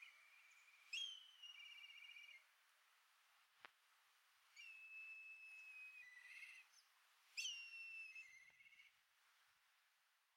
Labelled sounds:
Yellow-billed Kite (Milvus aegyptius)
- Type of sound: call